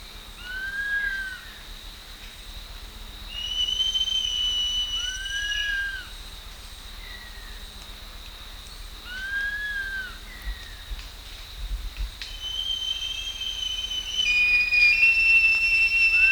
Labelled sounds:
Great Black Hawk (Buteogallus urubitinga)
- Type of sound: call